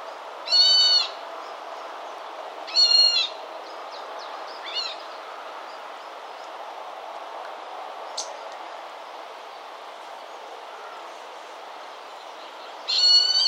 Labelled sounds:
Water Rail (Rallus aquaticus)
- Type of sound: call